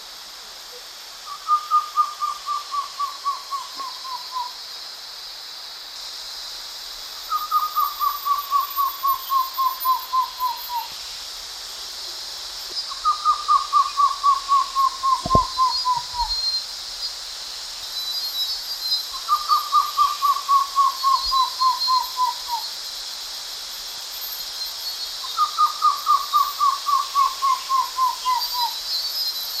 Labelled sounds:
Diard's Trogon (Harpactes diardii)
- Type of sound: song
- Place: Bala, Thailand
- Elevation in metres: 80
- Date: 2018-04-27 14:00
- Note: next to a stream so a lot of background noise